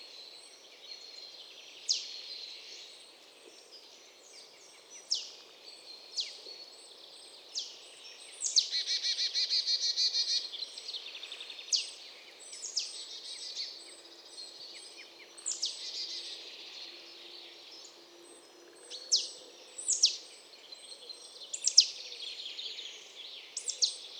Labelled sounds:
Marsh Tit (Poecile palustris)